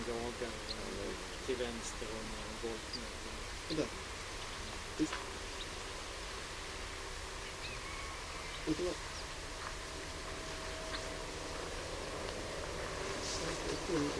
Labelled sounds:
Ortolan Bunting (Emberiza hortulana)
- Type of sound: flight call
- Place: Nabben, Falsterbo, Sweden
- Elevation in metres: 0
- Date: 2022-09-01 07:53
- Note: 4 plik, 2 pluk and 2 tew as far as I can tell